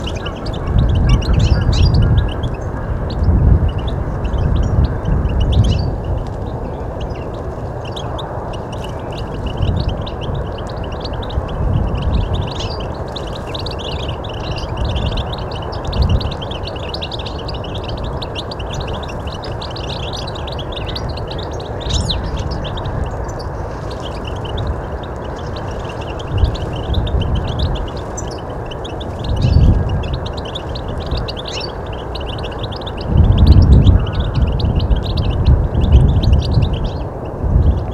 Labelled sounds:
European Goldfinch (Carduelis carduelis)
- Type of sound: call
- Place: Montfoort, Montfoort, Utrecht, Netherlands
- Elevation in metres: 0
- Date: 2021-01-22 10:00